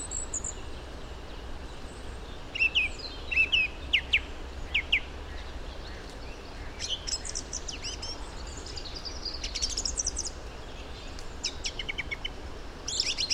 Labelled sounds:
Song Thrush (Turdus philomelos)
- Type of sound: song